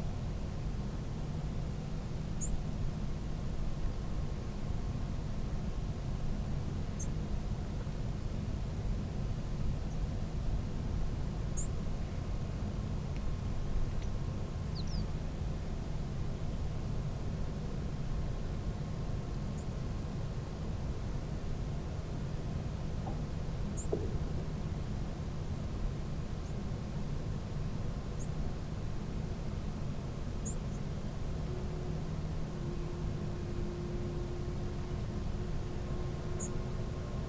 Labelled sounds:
Vesper Sparrow (Pooecetes gramineus)
- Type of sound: call